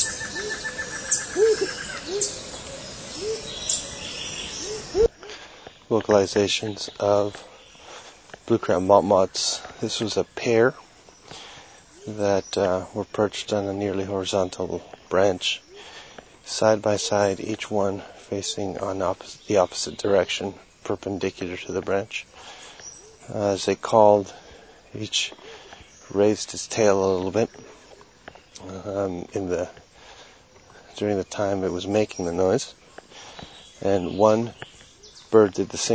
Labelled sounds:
Trinidad Motmot (Momotus bahamensis)
- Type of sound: call